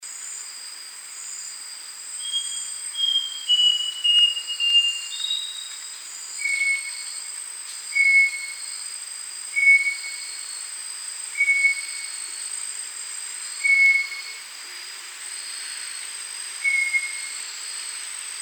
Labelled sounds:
Southern Nightingale-Wren (Microcerculus marginatus)
- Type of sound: song
- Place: Serra dos Carajás. Águas Claras, Brazil
- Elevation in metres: 550
- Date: 2002-01-30 16:22
- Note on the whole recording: terra firme forest on steep hillside - after playback of pre-recorded tape